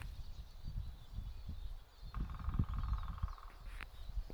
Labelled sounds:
Grey-headed Woodpecker (Picus canus)
- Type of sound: drumming
- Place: Świeradów-Zdrój, lubański, Dolnośląskie, Poland
- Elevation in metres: 500
- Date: 2021-02-26 11:30
- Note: Picus canus?